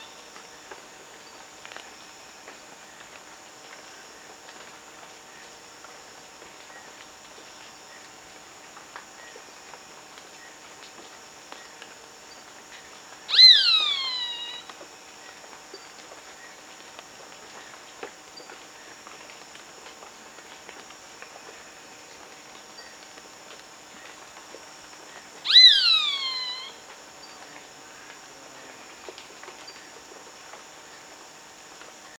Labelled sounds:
Roadside Hawk (Rupornis magnirostris)
- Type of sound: song